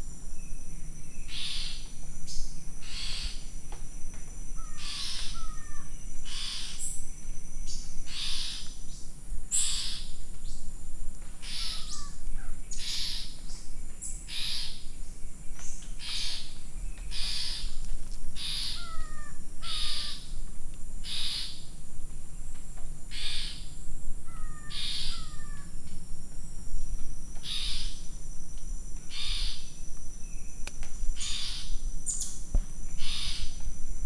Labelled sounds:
Chestnut-backed Antbird (Poliocrania exsul)